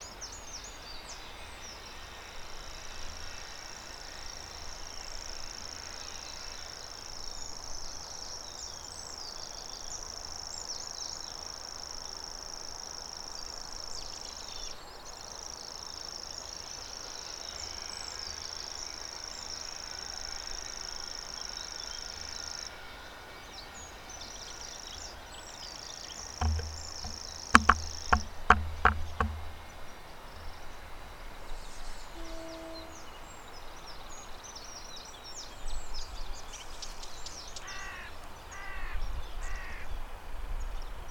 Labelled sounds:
Common Grasshopper Warbler (Locustella naevia)
- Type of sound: song
- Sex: male
- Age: adult
- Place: Great Britain (near Rainham), Greater London, England, United Kingdom
- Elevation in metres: 0
- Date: 2021-04-28 07:32
- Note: Unmodified recording using Tascam DR-05x with Shot Gun Mic